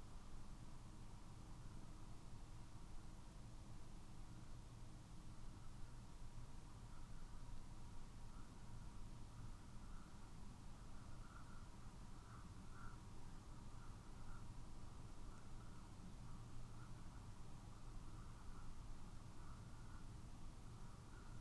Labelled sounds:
Tawny Owl (Strix aluco)
- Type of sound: call